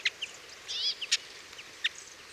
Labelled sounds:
Brambling (Fringilla montifringilla)
- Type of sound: aberrant, call, flight call
- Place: Carolles, Manche, Normandie, France
- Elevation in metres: 40
- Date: 2021-10-25 09:00